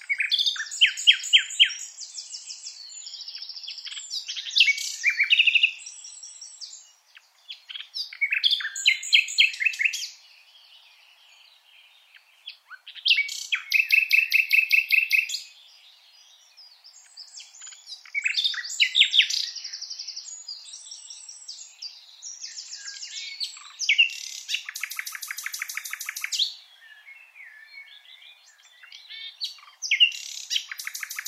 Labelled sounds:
Common Nightingale (Luscinia megarhynchos)
- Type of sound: song